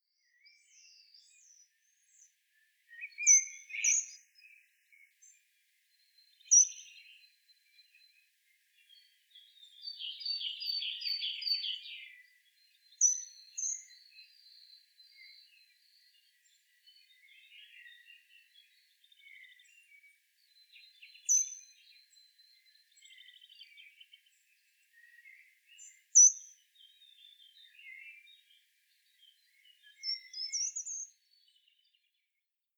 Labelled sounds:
Short-toed Treecreeper (Certhia brachydactyla)
- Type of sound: call
- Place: Urdenbacher Kämpen, Düsseldorf, Nordrhein-Westfalen, Germany
- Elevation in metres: 40
- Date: 2015-05-13 13:08